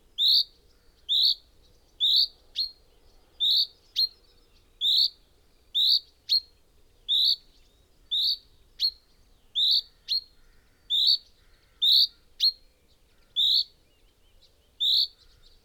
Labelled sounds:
Common Chaffinch (Fringilla coelebs)
- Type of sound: call